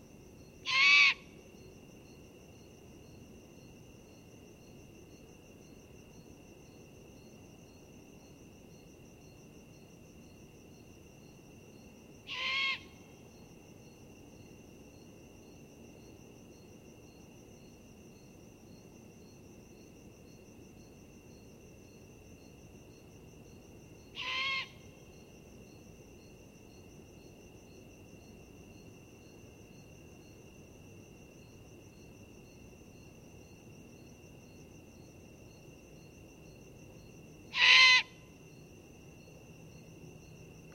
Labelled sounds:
Great Horned Owl (Bubo virginianus)
- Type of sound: begging call